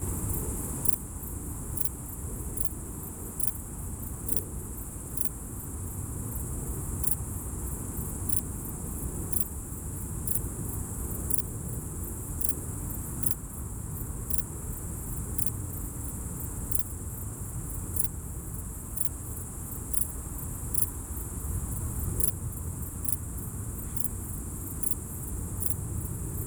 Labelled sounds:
Dark Bush-cricket (Pholidoptera griseoaptera)
- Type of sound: calling song
- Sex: male
- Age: adult
- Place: Cheboksary, Gorod Cheboksary, Chuvashia, Russian Federation
- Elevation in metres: 140
- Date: 2023-08-15 20:30